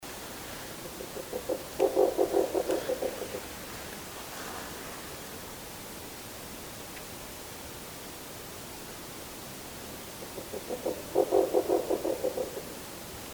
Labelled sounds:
Rusty-barred Owl (Strix hylophila)
- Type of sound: song
- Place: Parque Provincial Cruce Caballero, Argentina
- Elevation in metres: 600
- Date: 2014-04-13 22:00